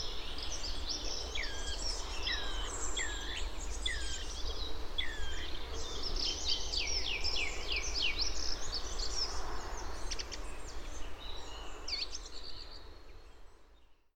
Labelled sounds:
Song Thrush (Turdus philomelos)
- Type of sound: song